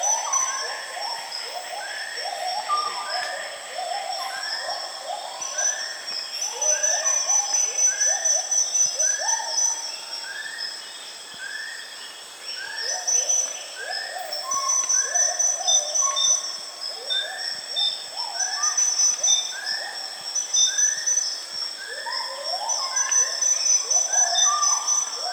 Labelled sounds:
Rufous-collared Kingfisher (Actenoides concretus)
- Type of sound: song
- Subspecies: concretus
- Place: Ulu Muda, Malaysia
- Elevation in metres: 120
- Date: 2017-08-27 07:00